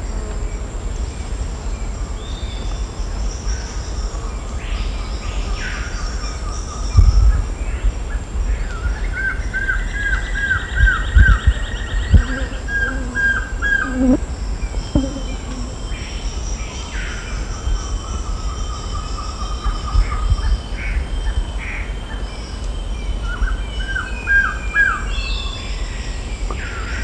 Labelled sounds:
Collared Trogon (Trogon collaris)